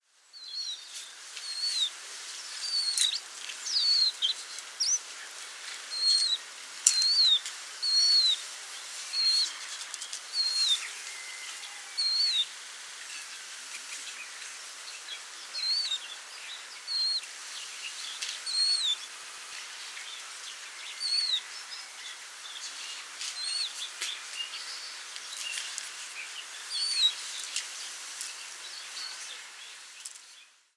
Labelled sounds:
Siberian Rubythroat (Calliope calliope)
- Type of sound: call
- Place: Hoogwoud, Albrecht van Beierenstraat (near Hoogwoud), Opmeer, Noord-Holland, Netherlands
- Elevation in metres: 0
- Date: 2016-02-27 12:00